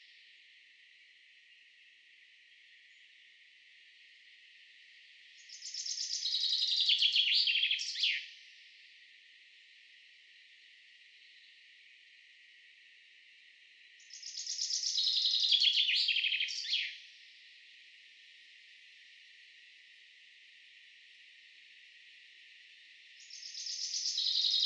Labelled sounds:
Common Chaffinch (Fringilla coelebs)
- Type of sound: song